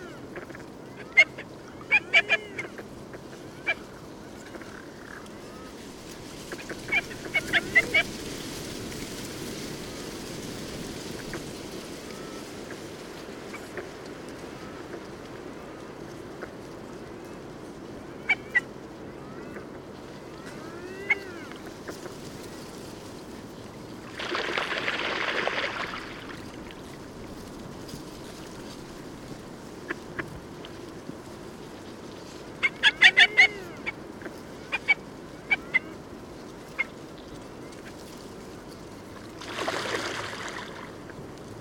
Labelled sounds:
Common Pochard (Aythya ferina)